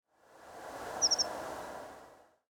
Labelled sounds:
Dunnock (Prunella modularis)
- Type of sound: flight call
- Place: Cordes-sur-Ciel, Tarn, Occitanie, France
- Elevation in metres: 280
- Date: 2023-03-06 06:35
- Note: High-pass filtered. dcr-302 + clippy em272 + 30cm parabola